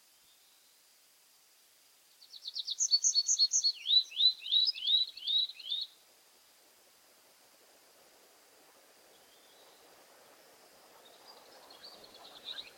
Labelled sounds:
Semicollared Flycatcher (Ficedula semitorquata)
- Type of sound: song